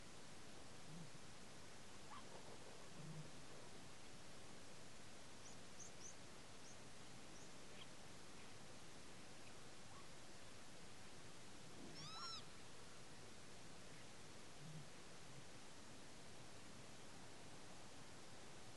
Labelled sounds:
European Rock Pipit (Anthus petrosus)
- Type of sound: nocturnal flight call
- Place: Barleycove, County Cork, Ireland
- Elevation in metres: 0
- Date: 2022-11-28 02:05